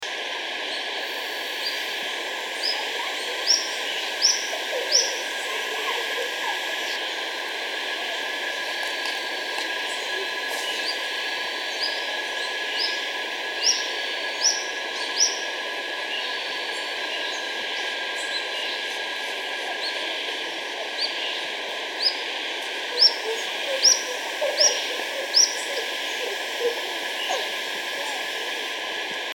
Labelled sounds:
Olive-faced Flatbill (Tolmomyias viridiceps)
- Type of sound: song
- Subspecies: viridiceps
- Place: Distrito de Chanchamayo (near Garibaldi), Chanchamayo, Junín, Peru
- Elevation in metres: 1000
- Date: 2013-10-07 07:55
- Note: ID by Manuel Sanchez. Hi! I guess this is my last mystery recording from this past Peru birding -a wonderful Tolmomyias... Any takers? Best and thanks for your efforts last few weeks, Herman